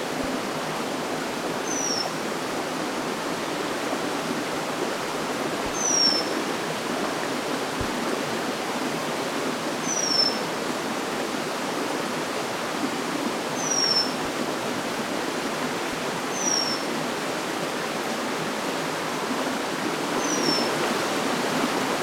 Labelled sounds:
Bornean Forktail (Enicurus borneensis)
- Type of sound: call